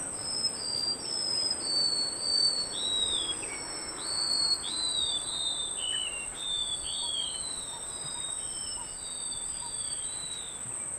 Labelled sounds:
Golden-bellied Gerygone (Gerygone sulphurea)
- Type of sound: call
- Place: Taman Wisata Alam Mangrove Angke Kapuk, Indonesia
- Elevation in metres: 0
- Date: 2019-06-23 10:30
- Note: Same as XC487691 HPF applied